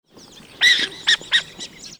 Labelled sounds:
Burrowing Owl (Athene cunicularia)
- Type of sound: call
- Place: Biritinga, Bahia, Brazil
- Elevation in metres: 340
- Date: 2017-12-17 06:00
- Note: Call in Flight